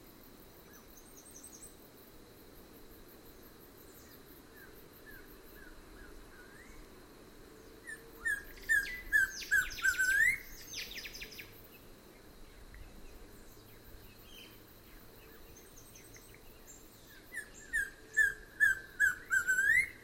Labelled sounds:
Watkins's Antpitta (Grallaria watkinsi)
- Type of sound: song